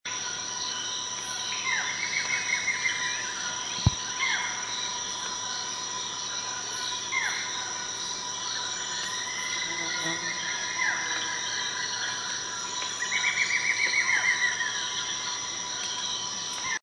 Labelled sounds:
Amazonian Barred Woodcreeper (Dendrocolaptes certhia)
- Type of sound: song
- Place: Novo Progresso, state of Pará, Brazil
- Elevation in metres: 100
- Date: 2008-08-29 07:00